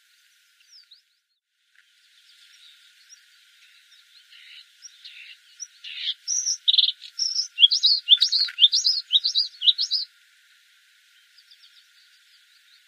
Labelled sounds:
Bluethroat (Luscinia svecica)
- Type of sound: song